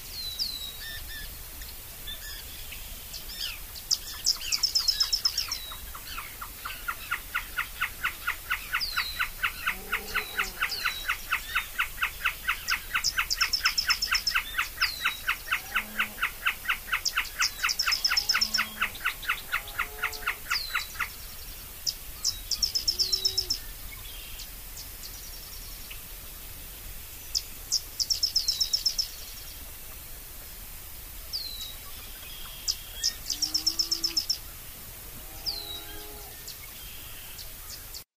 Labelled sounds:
Wilson's Snipe (Gallinago delicata)
- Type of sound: call